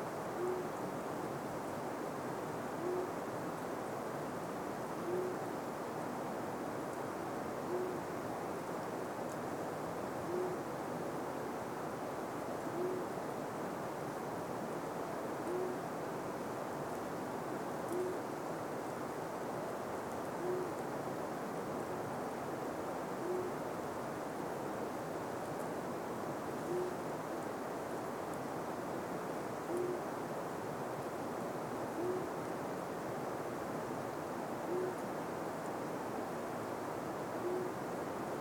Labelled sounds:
Long-eared Owl (Asio otus)
- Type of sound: song